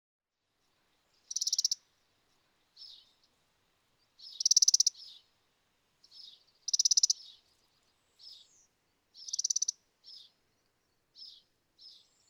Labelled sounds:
Rufous-breasted Accentor (Prunella strophiata)
- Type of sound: call
- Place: Lokat Bangus (Little Bangus Valley), Jammu and Kashmir, India
- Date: 2019-06-28 5:58